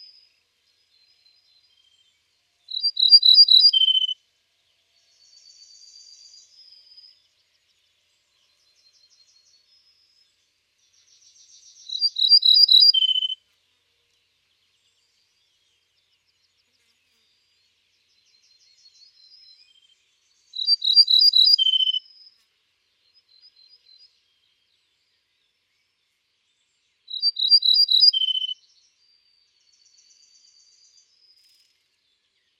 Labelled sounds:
Ortolan Bunting (Emberiza hortulana)
- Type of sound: song